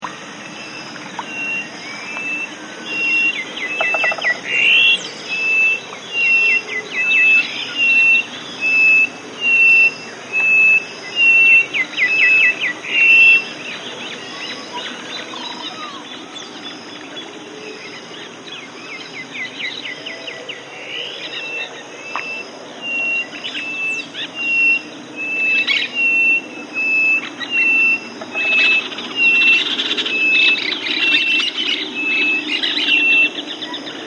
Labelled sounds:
White-bellied Seedeater (Sporophila leucoptera)
- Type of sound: song
- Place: Near Trinidad, along the road to Santa Cruz, Beni, Bolivia
- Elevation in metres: 125
- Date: 1997-02-19
- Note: Probably just after sunrise